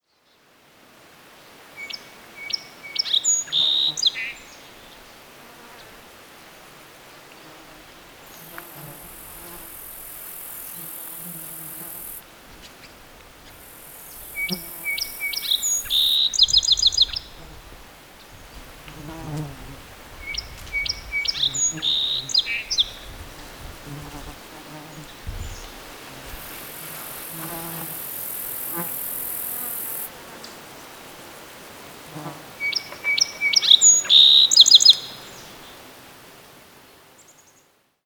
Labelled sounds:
Song Sparrow (Melospiza melodia)
- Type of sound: song
- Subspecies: melodia
- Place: Sherburne NWR, Sherburne, Minnesota, United States
- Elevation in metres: 300
- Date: 2018-07-29 13:12